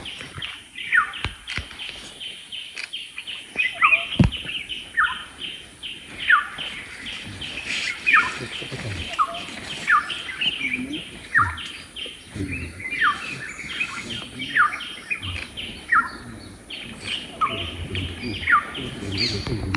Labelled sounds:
Mountain Oriole (Oriolus percivali)
- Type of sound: call
- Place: Mubwindi trail, Ruhija, Bwindi Impenetrable Forest, Uganda
- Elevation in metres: 2200
- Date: 2022-07-18 10:00